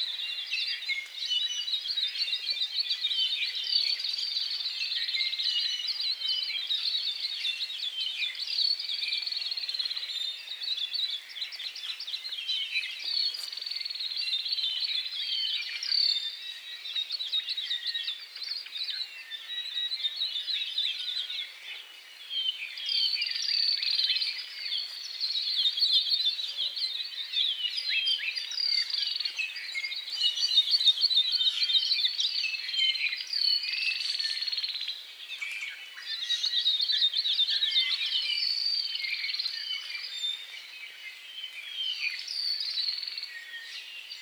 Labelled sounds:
Hawaii Akepa (Loxops coccineus)